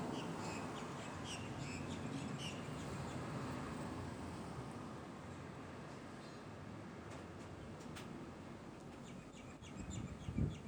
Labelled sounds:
Common Myna (Acridotheres tristis)
- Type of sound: song